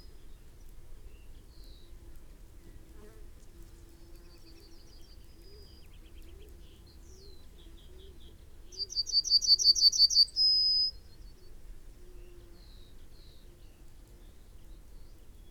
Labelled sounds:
Yellowhammer (Emberiza citrinella)
- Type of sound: song